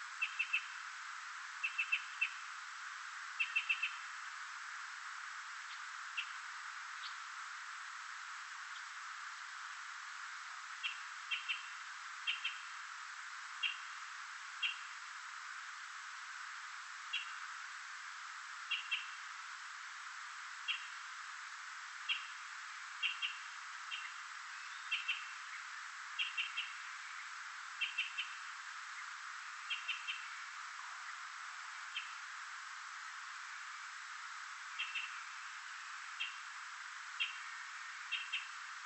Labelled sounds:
Red Crossbill (Loxia curvirostra)
- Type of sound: call